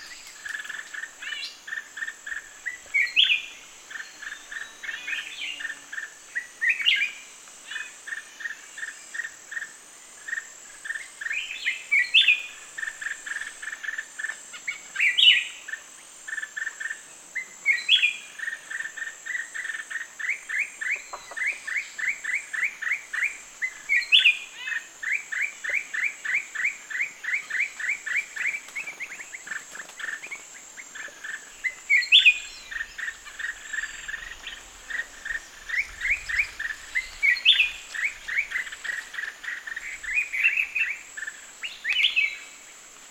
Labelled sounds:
Black-crested Bulbul (Rubigula flaviventris)